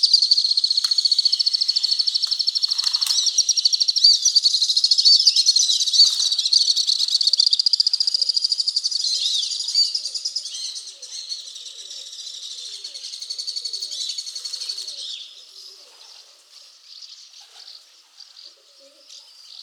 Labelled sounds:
Alpine Swift (Tachymarptis melba)